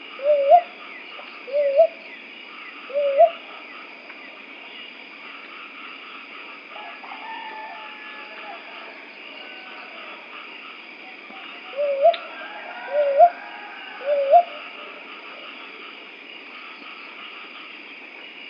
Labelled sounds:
Brown Hawk-Owl (Ninox scutulata)
- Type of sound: song